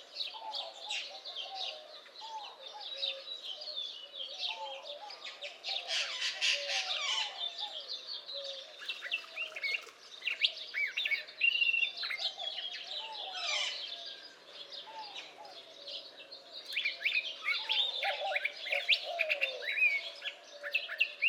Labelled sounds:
Inca Dove (Columbina inca)